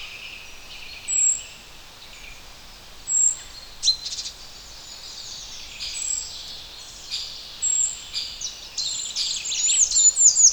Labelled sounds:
Eurasian Treecreeper (Certhia familiaris)